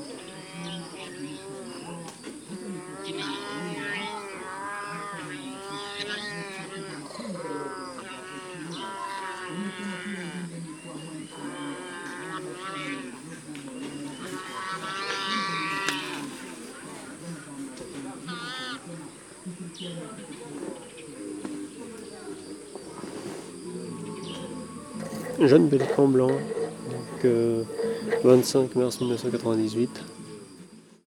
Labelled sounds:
Great White Pelican (Pelecanus onocrotalus)
- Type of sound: begging call